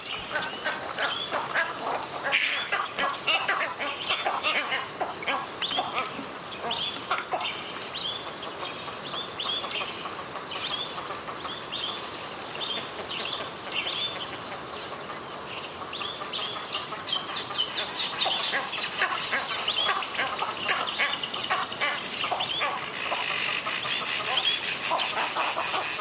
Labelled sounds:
Western Cattle Egret (Bubulcus ibis)
- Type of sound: call
- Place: Port Alfred, Western District, Eastern Cape, South Africa
- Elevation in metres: 20
- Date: 2016-07-09 16:00
- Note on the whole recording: A small flock of cattle egrets seen roosting in a tree in the late afternoon in winter